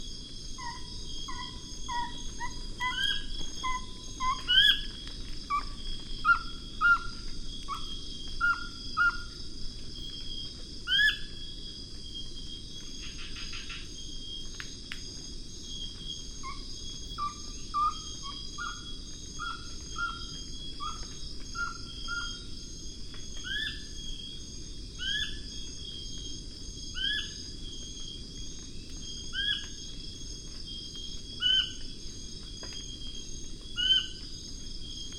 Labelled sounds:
Simeulue Scops Owl (Otus umbra)
- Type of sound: song
- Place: Linggi, Simeulue, Indonesia
- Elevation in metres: 50
- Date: 2019-07-12 04:30